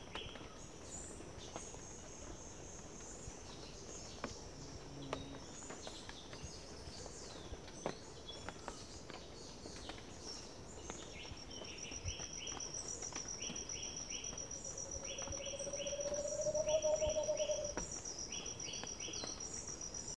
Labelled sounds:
Scaled Antpitta (Grallaria guatimalensis)
- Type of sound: song